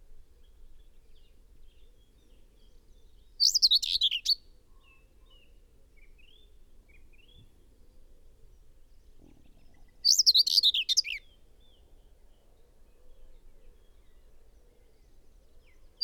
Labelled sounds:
Common Whitethroat (Curruca communis)
- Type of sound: song